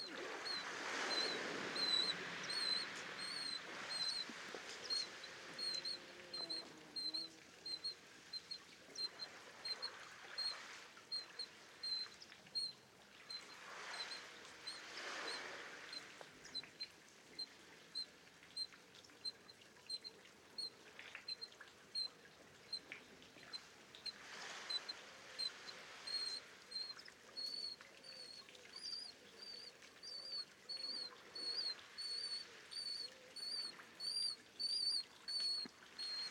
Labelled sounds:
Black Guillemot (Cepphus grylle)
- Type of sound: call